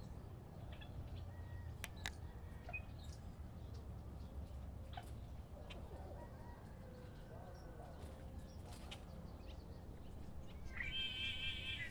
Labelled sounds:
Red-winged Blackbird (Agelaius phoeniceus)
- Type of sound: song